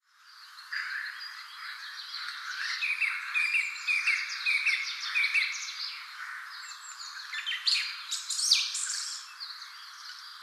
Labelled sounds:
Eurasian Jay (Garrulus glandarius)
- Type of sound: subsong
- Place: Riesewohld, Dithmarschen, Schleswig-Holstein, Germany
- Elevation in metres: 40
- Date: 2012-03-23
- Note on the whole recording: In mixed forest. Sound was trapped and was very faint, so that Song Thrush and others are much louder. It is hearable more to the left channel nearby. Mind also the special calls at 2:00, 2:07 or 2:41. Parts of a 7 1/2 min long recording. The main motive clearer in XC96187!